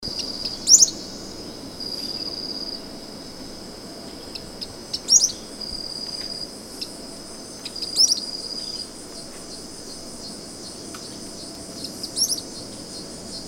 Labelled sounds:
Sao Paulo Tyrannulet (Phylloscartes paulista)
- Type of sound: song
- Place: Iguacu NP, Parana, Brazil
- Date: 2008-10-26